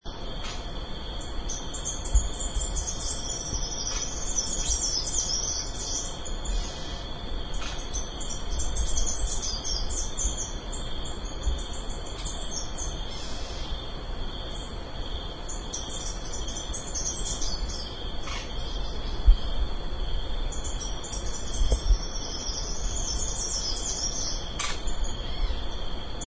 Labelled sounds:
Three-striped Warbler (Basileuterus tristriatus)
- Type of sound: song
- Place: Reserva Natural Mesenia - Paramillo, Colombia
- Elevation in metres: 2000
- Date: 2012-02-11 08:42